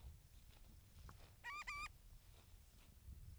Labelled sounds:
Marbled Godwit (Limosa fedoa)
- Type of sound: call
- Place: Freezeout Lake, Teton County, Montana, United States
- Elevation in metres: 1100
- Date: 2021-05-29